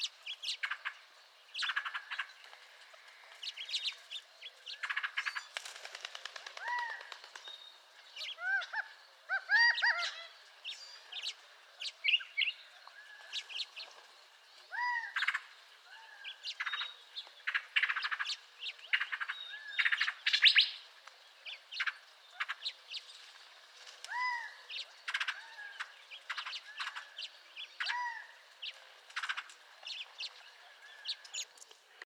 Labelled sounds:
Curve-billed Thrasher (Toxostoma curvirostre)
- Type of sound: interaction calls